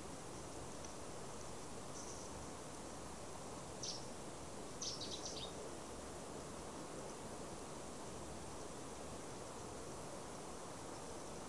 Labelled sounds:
Cetti's Warbler (Cettia cetti)
- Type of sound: song